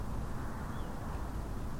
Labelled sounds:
Little Ringed Plover (Charadrius dubius)
- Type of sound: nocturnal flight call
- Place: Fléron, Liège, Wallonie, Belgium
- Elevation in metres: 200
- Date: 2022-04-29 02:10